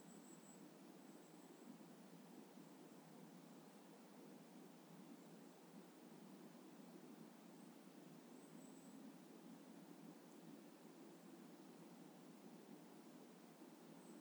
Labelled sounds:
Goldcrest (Regulus regulus)
- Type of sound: call